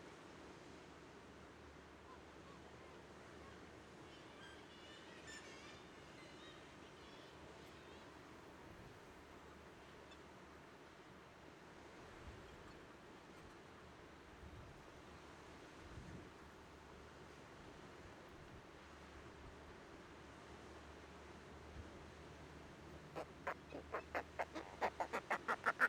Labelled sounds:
Northern Fulmar (Fulmarus glacialis)
- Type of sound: call